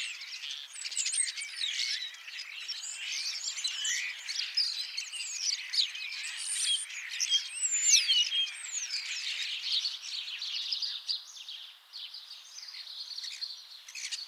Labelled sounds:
Common Starling (Sturnus vulgaris)